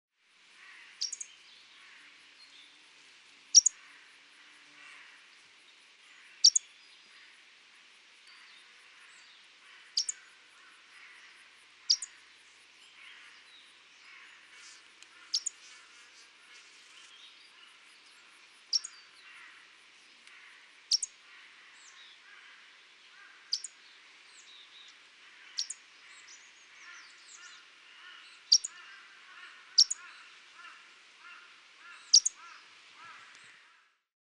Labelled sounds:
Gansu Leaf Warbler (Phylloscopus kansuensis)
- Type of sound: call
- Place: Dongxia forest reserve, NE of Xining, Qinghai, China
- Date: 2019-07-05 11:00